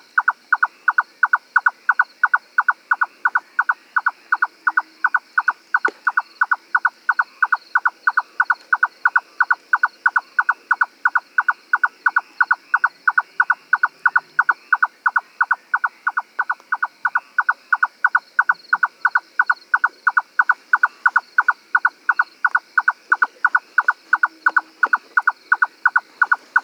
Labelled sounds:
Red-necked Nightjar (Caprimulgus ruficollis)
- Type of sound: song